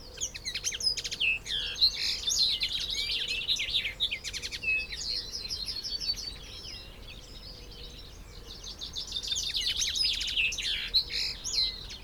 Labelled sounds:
Common Chaffinch (Fringilla coelebs)
- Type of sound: song